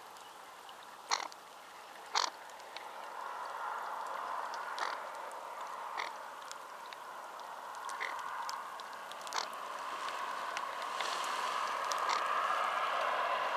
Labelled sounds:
Barrow's Goldeneye (Bucephala islandica)